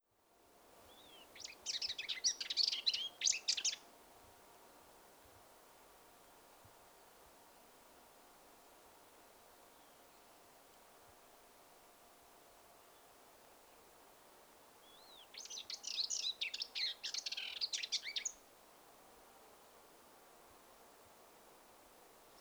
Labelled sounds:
Eastern Subalpine Warbler (Curruca cantillans)
- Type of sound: song
- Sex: male
- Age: adult
- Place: Tierra de Tábara (near Escober de Tábara), Zamora, Castilla y León, Spain
- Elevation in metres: 750
- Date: 2023-03-21 13:15